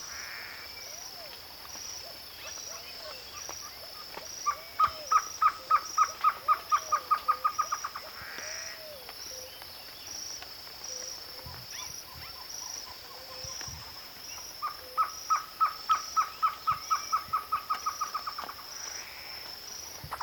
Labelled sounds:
Great Antshrike (Taraba major)